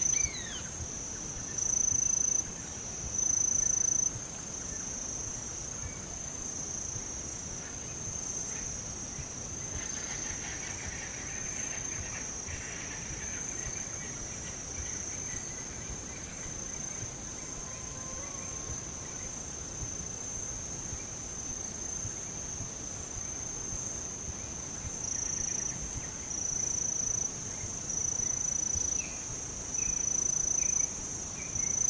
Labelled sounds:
Narrow-billed Woodcreeper (Lepidocolaptes angustirostris)